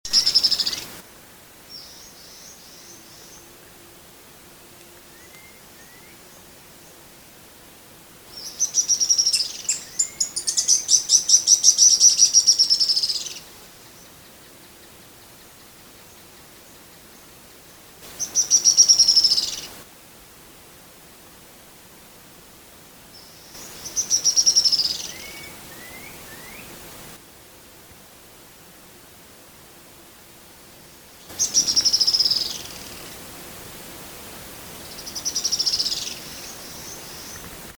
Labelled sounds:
Pallid Spinetail (Cranioleuca pallida)
- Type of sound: call, song
- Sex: female, male
- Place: Itamonte, Itamonte, Minas Gerais, Brazil
- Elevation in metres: 1500
- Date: 2013-09-15 09:20